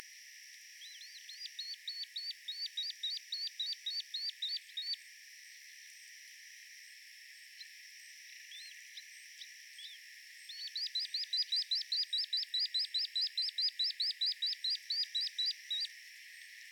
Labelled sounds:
Pied-billed Grebe (Podilymbus podiceps)
- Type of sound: begging call
- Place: Walden Ponds, Boulder County, Colorado, United States
- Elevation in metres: 1700
- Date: 2005-08-25
- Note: Fledged juvenile begging food from adult